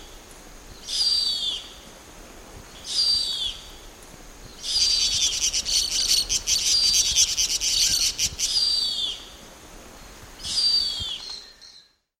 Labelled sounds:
Golden-winged Parakeet (Brotogeris chrysoptera)
- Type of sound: call
- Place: Rio Grande forest reserve, Bolívar, Venezuela
- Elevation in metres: 160
- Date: 2015-02-06 00:00